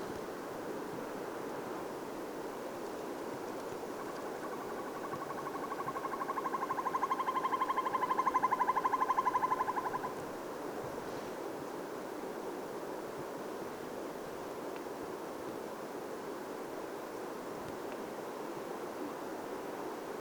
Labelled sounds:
Northern Hawk-Owl (Surnia ulula)
- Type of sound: song